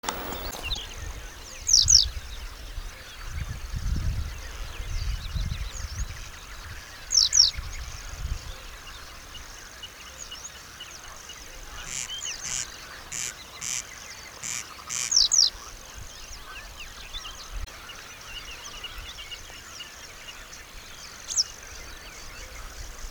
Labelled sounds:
Western Yellow Wagtail (Motacilla flava)
- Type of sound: song
- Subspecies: flava
- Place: Khvadukasy, Krasnochetayskiy rayon, Chuvashia, Russian Federation
- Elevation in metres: 60
- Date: 2017-05-27 06:00